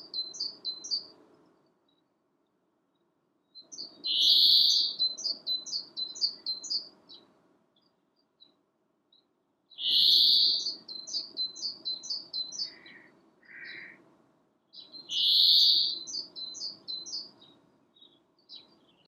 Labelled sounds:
European Greenfinch (Chloris chloris)
- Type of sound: song